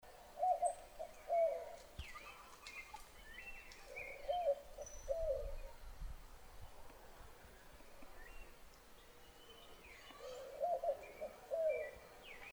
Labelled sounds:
White-winged Dove (Zenaida asiatica)
- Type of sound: song
- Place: Heredia, Heredia, Heredia Province, Costa Rica
- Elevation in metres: 1100
- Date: 2014-04-02 08:30
- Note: En anidación. Grabando debajo del nido. Estaba la pareja